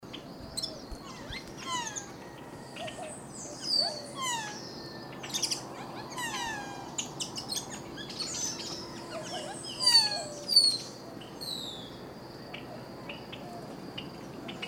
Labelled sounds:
Greater Antillean Grackle (Quiscalus niger)
- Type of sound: call, song
- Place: La Parguera, Puerto Rico
- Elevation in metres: 5
- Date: 2009-03-31 06:15